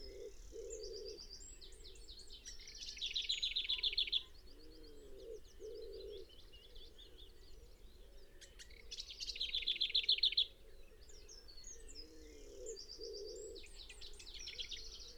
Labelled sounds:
Lesser Whitethroat (Curruca curruca)
- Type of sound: song
- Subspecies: curruca
- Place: Ryedale District (near West Lutton), North Yorkshire, England, United Kingdom
- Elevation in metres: 100
- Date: 2020-05-25 07:33